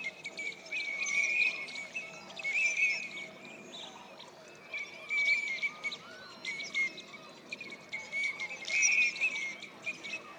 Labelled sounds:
Eurasian Teal (Anas crecca)